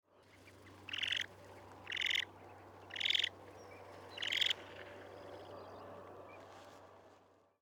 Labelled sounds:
Long-billed Dowitcher (Limnodromus scolopaceus)
- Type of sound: call
- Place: Barrow, North Slope Borough, Alaska, United States
- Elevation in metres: 0
- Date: 2017-06-14 08:03